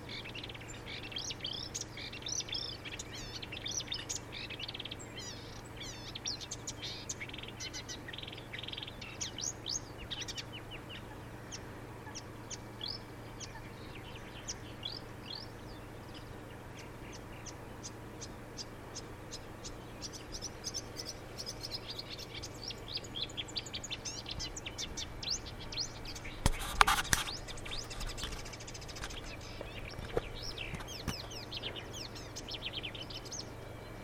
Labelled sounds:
Marsh Warbler (Acrocephalus palustris)
- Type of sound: song